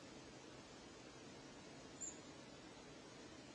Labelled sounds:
European Robin (Erithacus rubecula)
- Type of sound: flight call
- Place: Lekkerkerk, Nederlek, Zuid-Holland, Netherlands
- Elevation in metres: -2
- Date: 2019-09-10 01:12